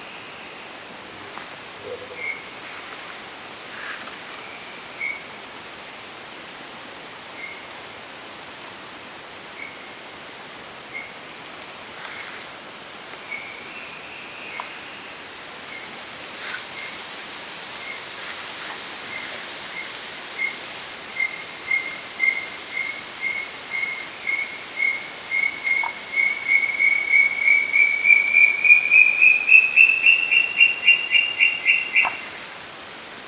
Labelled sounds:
Brown Tinamou (Crypturellus obsoletus)
- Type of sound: song